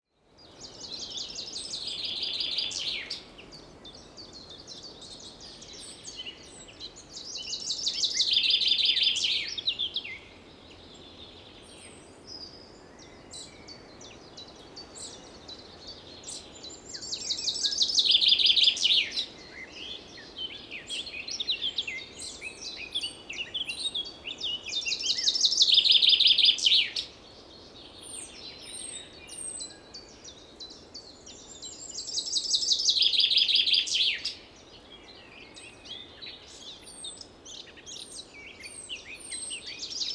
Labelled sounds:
Common Chaffinch (Fringilla coelebs)
- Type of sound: song
- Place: Krainya Martynka, Irshavs'kyi district, Zakarpattia Oblast, Ukraine
- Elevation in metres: 850
- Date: 2023-05-02 06:45